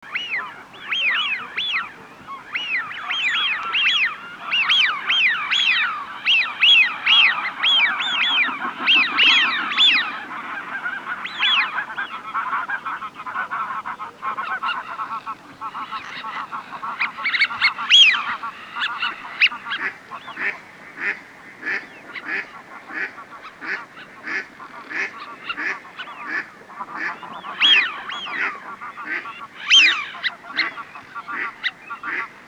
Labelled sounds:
Eurasian Wigeon (Mareca penelope)
- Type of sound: song
- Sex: male
- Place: Réserve Nationale de Chasse et de Faune Sauvage du Lac du Der-Chantecoq (near Giffaumont-Champaubert), Marne, Champagne-Ardenne, France
- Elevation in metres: 140
- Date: 1991-03-08 08:00